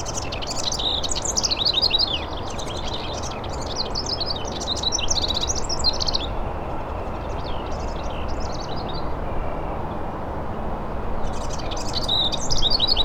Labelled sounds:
House Wren (Troglodytes aedon)
- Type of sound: song